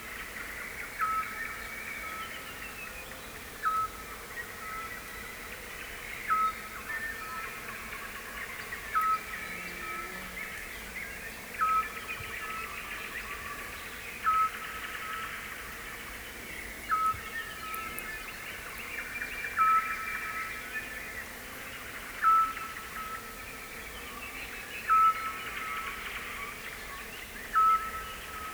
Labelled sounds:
Eurasian Scops Owl (Otus scops)
- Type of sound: song